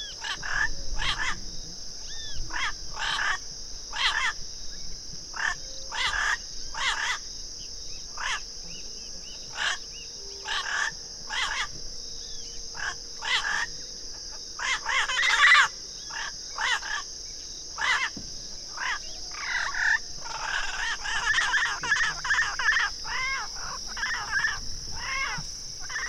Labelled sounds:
Yellow-naped Amazon (Amazona auropalliata)